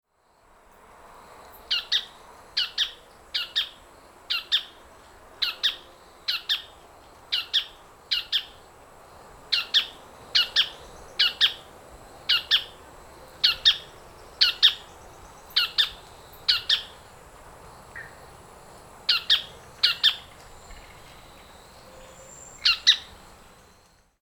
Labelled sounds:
Hoary-throated Spinetail (Synallaxis kollari)
- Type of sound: song
- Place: Urariquera bridge, north of Boa Vista, Brazil
- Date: 2010-11-21